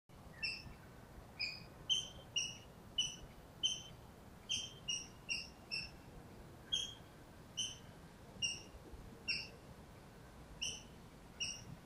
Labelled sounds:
Water Rail (Rallus aquaticus)
- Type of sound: call
- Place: Oder-Spree (near Storkow (Mark)), Brandenburg, Germany
- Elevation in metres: 30
- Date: 2017-09-05 08:12